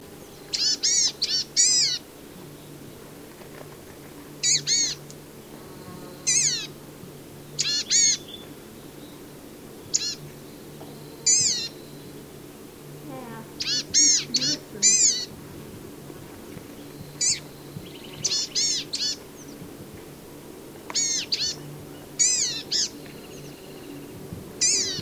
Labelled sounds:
Blue-grey Gnatcatcher (Polioptila caerulea)
- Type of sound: call
- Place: Santa Rosa Road, Santa Rosa Mountains, Riverside County, California, United States
- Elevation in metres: 1900
- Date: 2015-05-03 14:22
- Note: Recorded in canyon live oaks near the boundary between chaparral and the forest. Equipment: Olympus LS-10, Sennheiser ME62 microphone, and a Telinga 22 inch dish. Modifications to the file: cropped